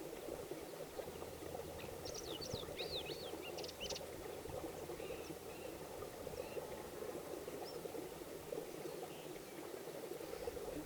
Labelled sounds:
Cetti's Warbler (Cettia cetti)
- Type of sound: song